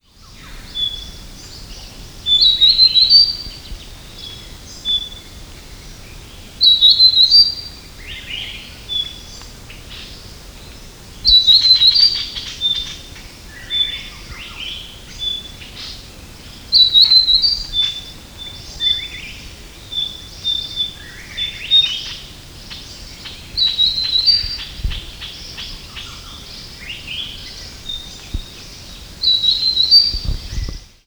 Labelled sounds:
Grey-headed Canary-flycatcher (Culicicapa ceylonensis)
- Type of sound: song
- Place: Doi Inthanon National Park, KM 13, Thailand
- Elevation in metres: 550
- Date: 1991-03-24